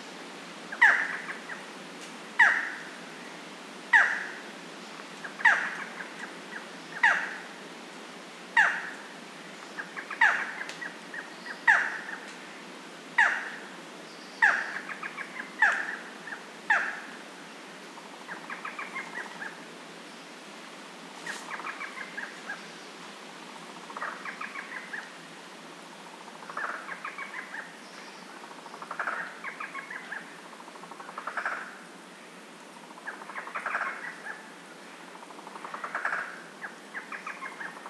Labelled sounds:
Barred Forest Falcon (Micrastur ruficollis)